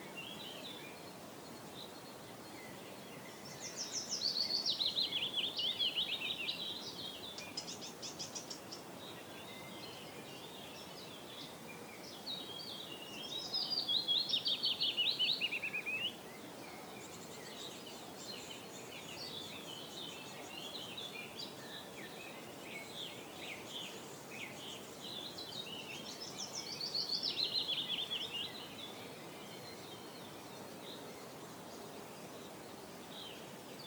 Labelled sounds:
Willow Warbler (Phylloscopus trochilus)
- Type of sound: song